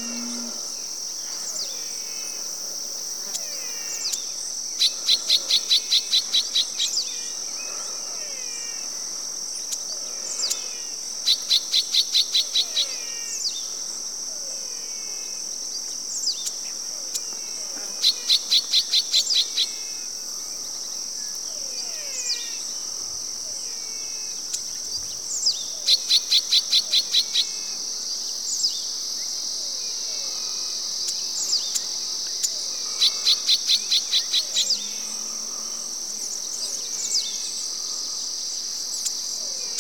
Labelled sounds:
Lesser Grass Finch (Emberizoides ypiranganus)
- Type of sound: call